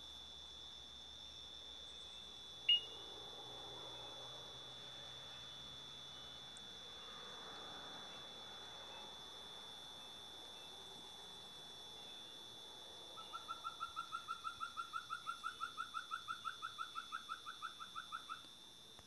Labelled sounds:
Pacific Pygmy Owl (Glaucidium peruanum)
- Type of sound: song